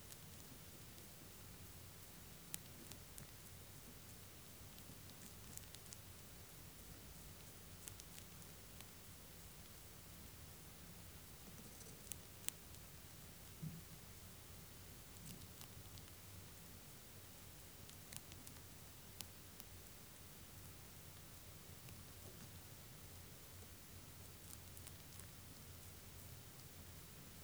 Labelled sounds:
Locusta migratoria